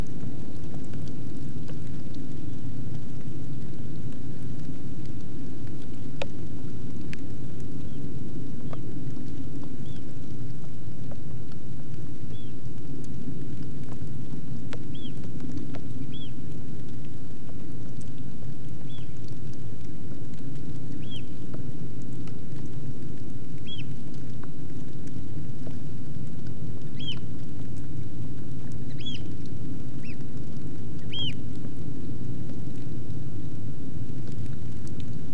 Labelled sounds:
Eurasian Oystercatcher (Haematopus ostralegus)
- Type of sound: nocturnal flight call
- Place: Tacumshane, Wexford, County Wexford, Ireland
- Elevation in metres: 0
- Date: 2022-02-03 00:09